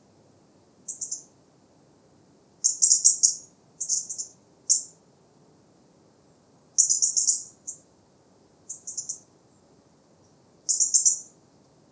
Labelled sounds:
European Robin (Erithacus rubecula)
- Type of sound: call